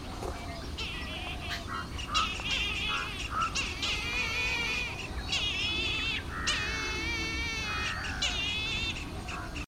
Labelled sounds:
Brahminy Kite (Haliastur indus)
- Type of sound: call
- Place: Manipal, India
- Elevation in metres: 80
- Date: 2012-10-11 07:45
- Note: Three birds overhead